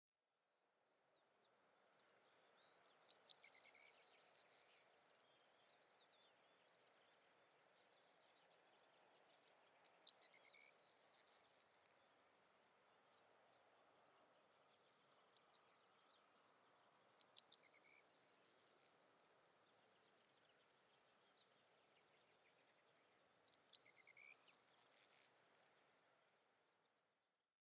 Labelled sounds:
Corn Bunting (Emberiza calandra)
- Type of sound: song
- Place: Collet blanc, Ulldemolins, Priorat, Catalunya, Spain
- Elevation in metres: 750
- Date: 2022-03-27 13:00